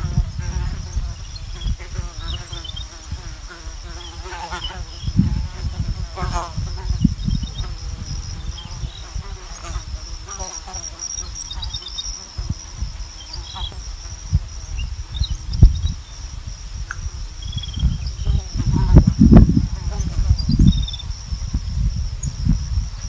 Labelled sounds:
Black-throated Sparrow (Amphispiza bilineata)